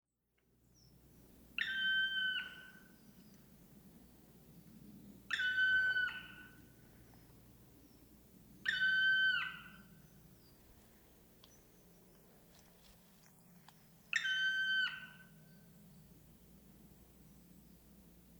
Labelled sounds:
Black Woodpecker (Dryocopus martius)
- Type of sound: call
- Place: Rotlia Stange, County of Hedmark, Norway
- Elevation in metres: 150
- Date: 2016-10-16 14:25